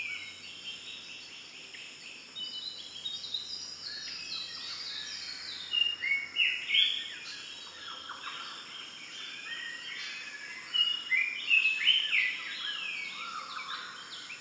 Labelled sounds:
Grey Whistler (Pachycephala simplex)
- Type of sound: song